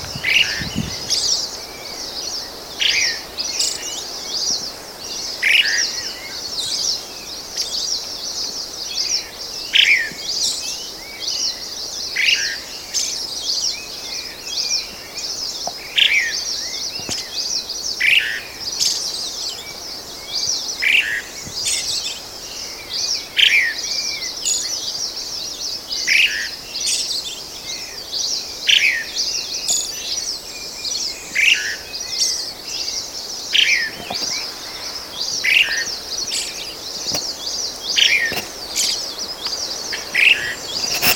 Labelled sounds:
Grey-sided Thrush (Turdus feae)
- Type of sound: song